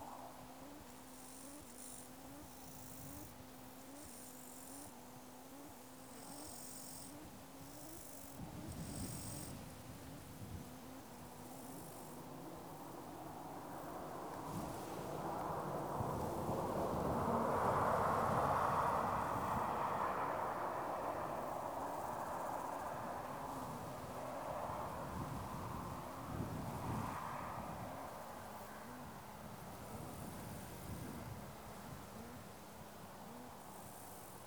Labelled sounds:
Yersin's Grasshopper (Chorthippus yersini)
- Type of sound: calling song
- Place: Guarda, Serra da Estrela, Nave de San Antonio, 2012-08-10 loc.1, Portugal
- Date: 2012-08-10 17:35